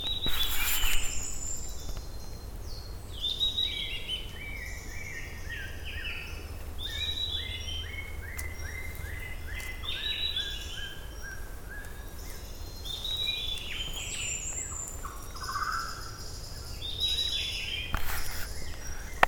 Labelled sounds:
Mountain Wren-Babbler (Gypsophila crassa)
- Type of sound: call
- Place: Mt Kinabalu National Park, Malaysia
- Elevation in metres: 1600
- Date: 2018-04-05 08:00